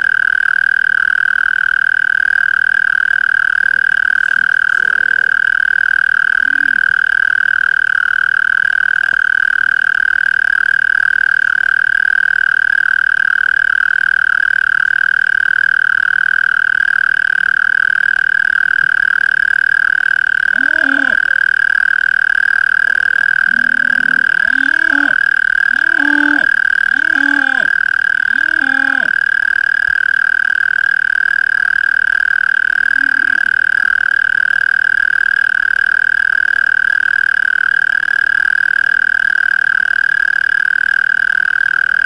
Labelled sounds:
European mole cricket (Gryllotalpa gryllotalpa)
- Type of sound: calling song